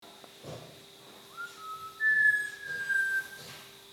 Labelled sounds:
Malabar Whistling Thrush (Myophonus horsfieldii)
- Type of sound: song
- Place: Parambikulam Tiger Reserve, Palakkad, Kerala, India
- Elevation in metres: 500
- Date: 2015-01-26 06:15